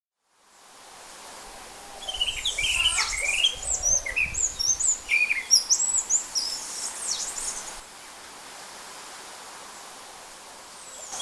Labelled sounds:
Grey Trembler (Cinclocerthia gutturalis)
- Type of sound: song
- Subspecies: macrorhyncha
- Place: Gros Islet, Gros Islet, St Lucia
- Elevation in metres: 10
- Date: 2018-05-30 06:00